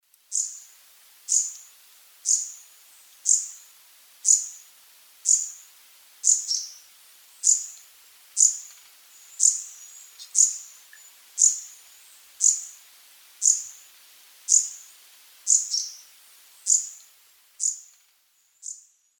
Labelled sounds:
Lesser Violetear (Colibri cyanotus)
- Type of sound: song
- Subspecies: cyanotus
- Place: Napo: Sierra Azul, Ecuador
- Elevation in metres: 2250